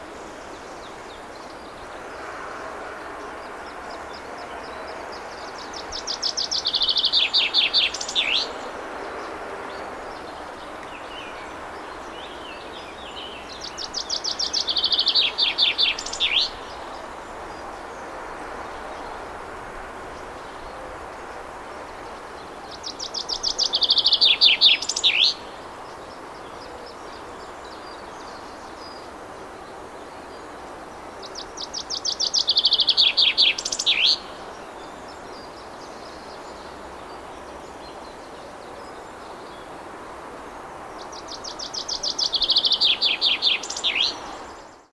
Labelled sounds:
Common Chaffinch (Fringilla coelebs)
- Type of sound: song